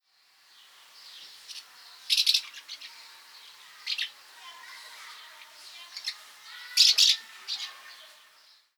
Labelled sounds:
Common House Martin (Delichon urbicum)
- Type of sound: flight call
- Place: Leszno, Leszno, wielkopolskie, Poland
- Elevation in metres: 100
- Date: 2019-06-16 12:20
- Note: Bird flying to the nest on a balcony. Urban area, high pass filter 2000 Hz 12 dB, ZOOM H1